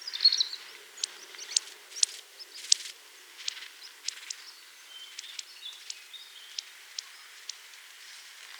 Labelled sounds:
Corn Bunting (Emberiza calandra)
- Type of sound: flight call
- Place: Rogliano, Haute-Corse, Corse, France
- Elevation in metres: 0
- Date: 2019-04-12 07:00